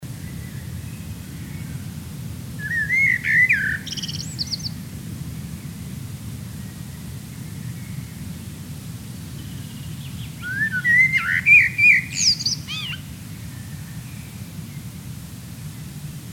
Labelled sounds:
Common Blackbird (Turdus merula)
- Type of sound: song
- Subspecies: merula
- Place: 1.5 km E Arnøje, Denmark
- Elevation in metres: 20
- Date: 2017-06-19 21:26